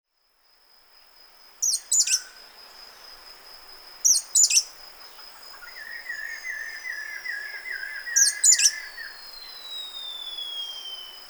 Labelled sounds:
Scale-throated Hermit (Phaethornis eurynome)
- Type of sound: canto
- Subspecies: eurynome
- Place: RPPN Serra Bonita, Brazil
- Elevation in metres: 865
- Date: 2019-09-02 09:30